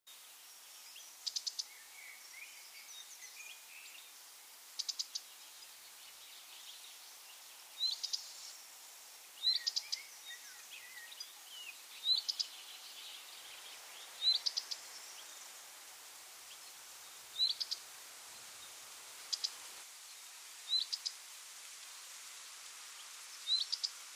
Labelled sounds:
Common Redstart (Phoenicurus phoenicurus)
- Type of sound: call
- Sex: female, male
- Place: dehesa san francisco, santa olalla del cala, huelva, andalucía, Spain
- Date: 2016-05-21